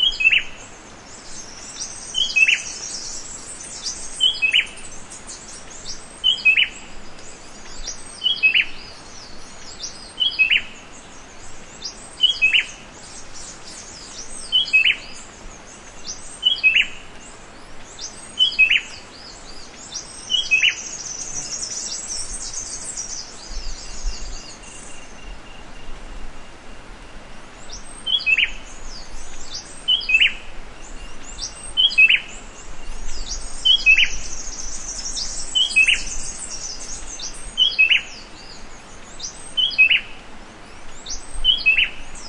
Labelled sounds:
Grey-breasted Wood Wren (Henicorhina leucophrys)
- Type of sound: song